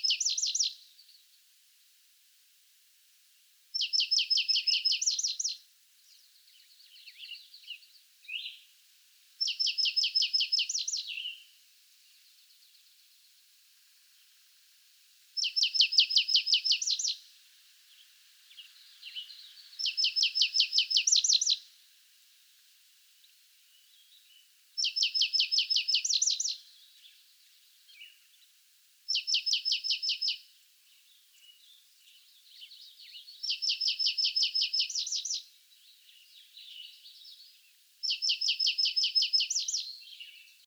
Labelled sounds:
Dark-eyed Junco (Junco hyemalis)
- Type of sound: song